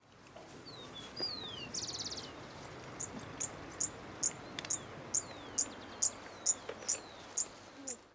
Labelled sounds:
Sparkling Violetear (Colibri coruscans)
- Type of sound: call
- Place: Universidad Pedagógica Nacional, Sede Valmaría, Bogotá, Colombia
- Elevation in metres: 2600
- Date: 2016-06-07 09:30